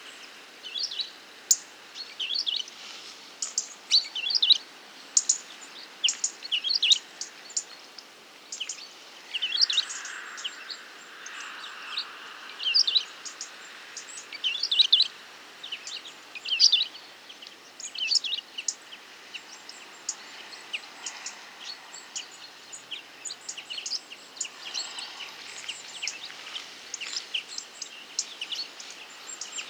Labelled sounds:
Woodlark (Lullula arborea)
- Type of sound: flight call
- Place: Arrondissement de Quimper (near Cléden-Cap-Sizun), Finistere, Brittany, France
- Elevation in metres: 40
- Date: 2023-10-31 08:30